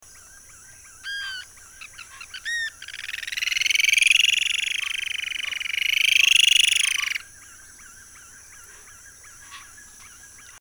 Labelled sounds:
White-eared Jacamar (Galbalcyrhynchus leucotis)
- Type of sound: song
- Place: Napo Wildlife Center, Orellana, Ecuador
- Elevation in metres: 250
- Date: 2012-01-28 14:00
- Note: natural vocalization from one of a pair perched high over a large creek